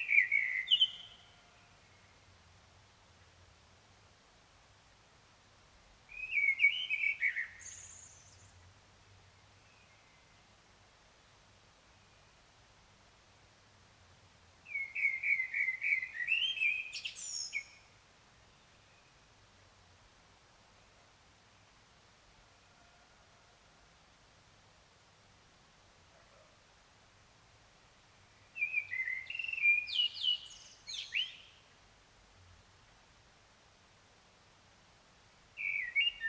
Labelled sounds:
Common Blackbird (Turdus merula)
- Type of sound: song